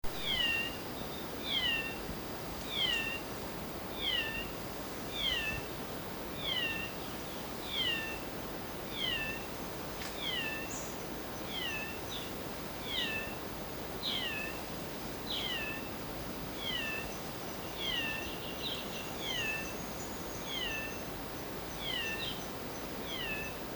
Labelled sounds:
Solomons Cuckooshrike (Edolisoma holopolium)
- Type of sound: song
- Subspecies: pygmaeum
- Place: Iriri to summit, Kolombangara, Solomon Islands
- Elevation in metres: 700